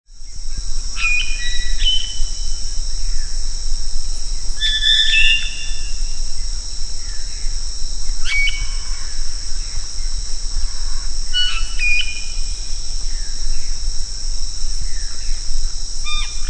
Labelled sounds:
White-bellied Parrot (Pionites leucogaster)
- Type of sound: song?
- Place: Amazon Manu Lodge, Madre de Dios, Peru
- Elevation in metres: 260
- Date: 2010-08-07 17:25
- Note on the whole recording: At least 5 perched in canopy